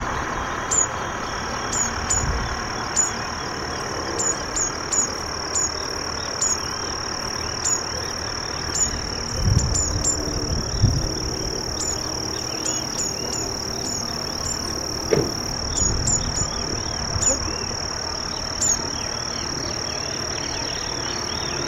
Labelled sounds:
White-rimmed Warbler (Myiothlypis leucoblephara)
- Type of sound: song
- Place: Laguna del Diario, Maldonado, Departamento de Maldonado, Uruguay
- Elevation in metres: 0
- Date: 2017-04-15 09:50
- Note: Also known as white-browed warbler. Recorded at a range of about 4 meters in reeds at the edge of the laguna. Also photographed. Equipment: Sony PCM-M10 recorder and a Sennheiser ME67 microphone. Edits to the file: trimmed